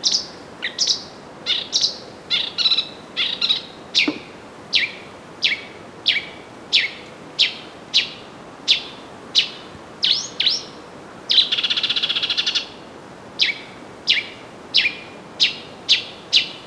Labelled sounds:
Marsh Warbler (Acrocephalus palustris)
- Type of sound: song